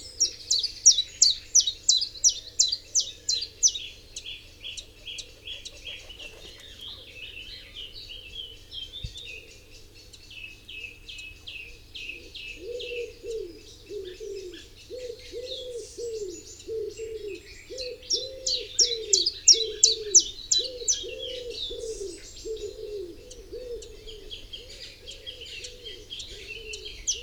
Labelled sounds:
Common Chiffchaff (Phylloscopus collybita)
- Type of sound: song